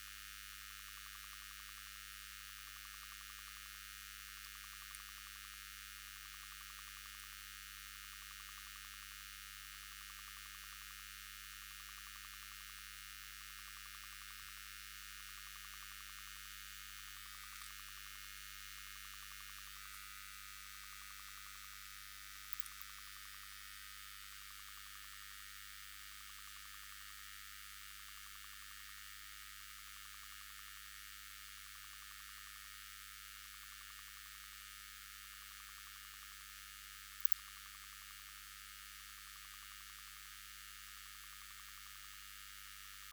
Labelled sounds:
Dodecanese Bright Bush-cricket (Poecilimon deplanatus)